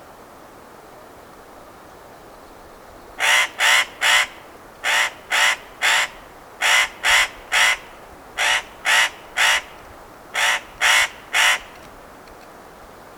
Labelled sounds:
Spotted Nutcracker (Nucifraga caryocatactes)